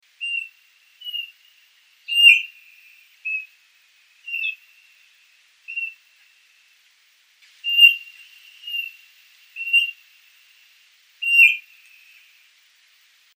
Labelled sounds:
Silver-breasted Broadbill (Serilophus lunatus)
- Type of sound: call
- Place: Ba Vi National Park, Vietnam
- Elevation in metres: 1200
- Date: 2010-03-15